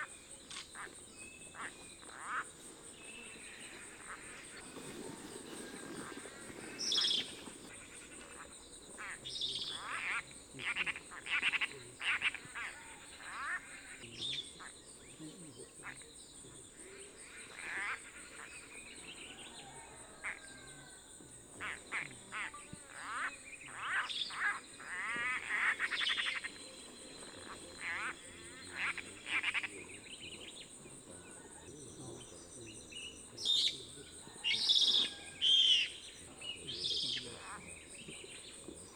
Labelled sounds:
Broad-billed Roller (Eurystomus glaucurus)
- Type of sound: call